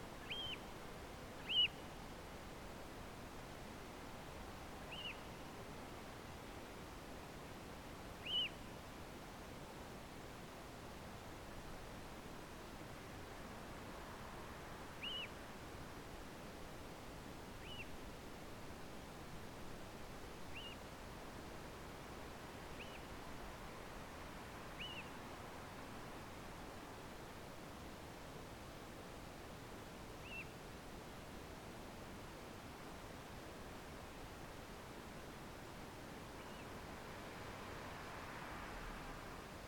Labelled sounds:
Eurasian Oystercatcher (Haematopus ostralegus)